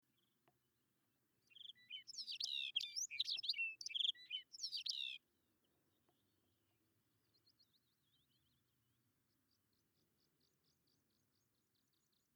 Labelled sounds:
Lapland Longspur (Calcarius lapponicus)
- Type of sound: song
- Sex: male
- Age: adult
- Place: Folldal kommune, Innlandet, Norway
- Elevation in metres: 1000
- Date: 2020-06-11 10:33